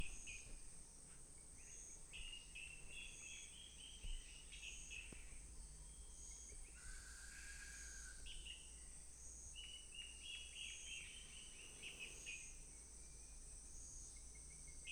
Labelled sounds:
Peruvian Warbling Antbird (Hypocnemis peruviana)
- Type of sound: ? song
- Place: Brazil
- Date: 2009-04-13